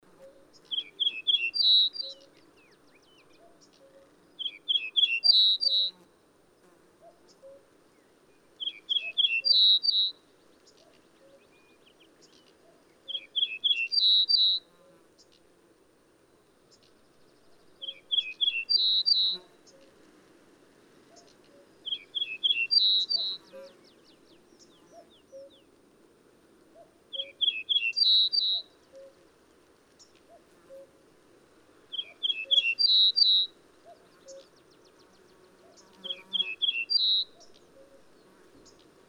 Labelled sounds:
Ortolan Bunting (Emberiza hortulana)
- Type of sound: call, song
- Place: near Tsetserleg, Mongolia
- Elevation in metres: 2100
- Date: 2013-06-05 20:13